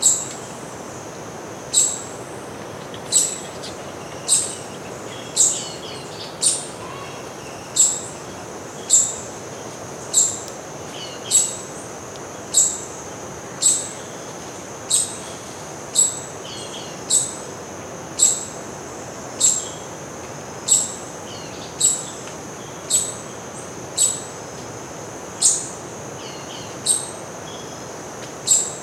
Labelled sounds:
Scaly-throated Foliage-gleaner (Anabacerthia variegaticeps)
- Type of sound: call